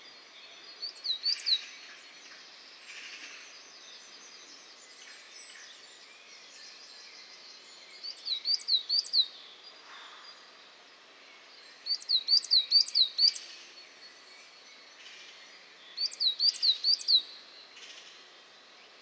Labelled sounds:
Coal Tit (Periparus ater)